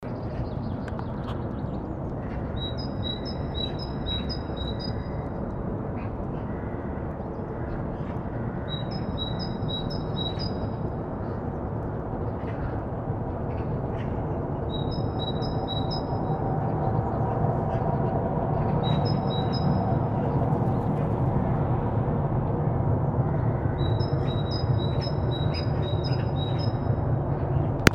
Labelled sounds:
Great Tit (Parus major)
- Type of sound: song
- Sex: male
- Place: L'vivs'ka city council (near L'viv), Lviv Oblast, Ukraine
- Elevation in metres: 320
- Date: 2020-03-13 07:00